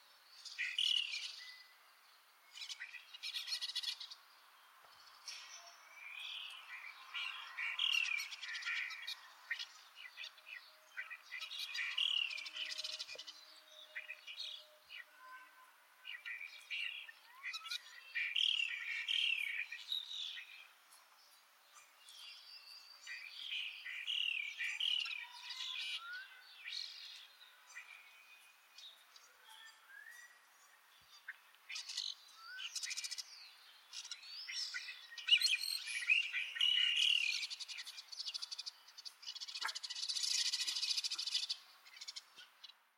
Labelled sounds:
Spotless Starling (Sturnus unicolor)
- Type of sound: song